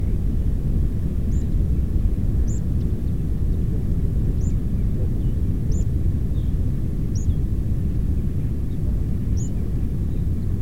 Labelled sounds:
European Rock Pipit (Anthus petrosus)
- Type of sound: flight call
- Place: Hunmanby Gap, North Yorkshire, England, United Kingdom
- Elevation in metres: 50
- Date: 2021-10-23 08:00